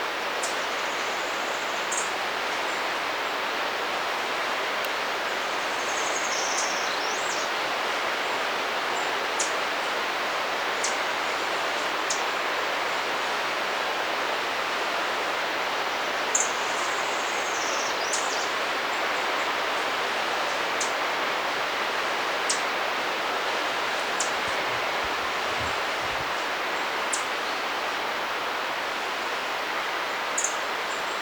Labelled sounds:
Ashy-throated Bush Tanager (Chlorospingus canigularis)
- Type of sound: call